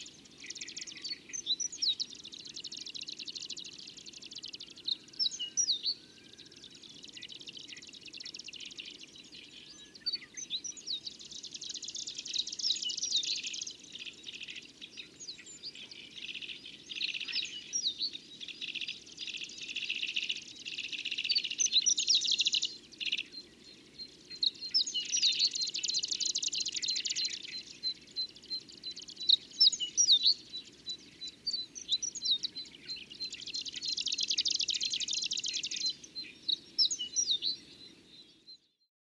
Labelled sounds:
Japanese Reed Bunting (Emberiza yessoensis)
- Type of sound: song